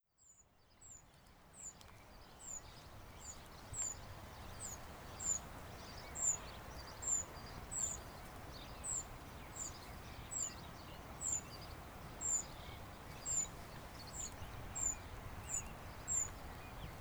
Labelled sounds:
European Serin (Serinus serinus)
- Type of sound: begging call
- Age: juvenile
- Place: Sentina Natural Regional Reserve, San Benedetto del Tronto, AP, Italy
- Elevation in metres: 0
- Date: 2020-06-10 16:00
- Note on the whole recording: Two youngster just fledged out of the nest